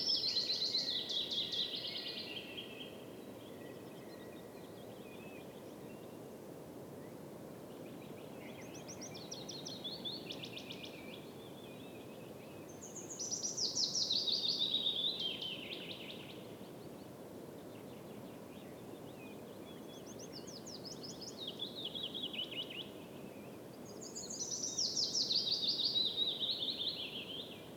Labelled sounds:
Willow Warbler (Phylloscopus trochilus)
- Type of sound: song